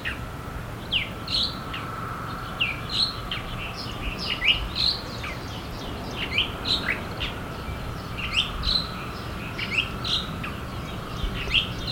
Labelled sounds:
San Cristobal Mockingbird (Mimus melanotis)
- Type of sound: song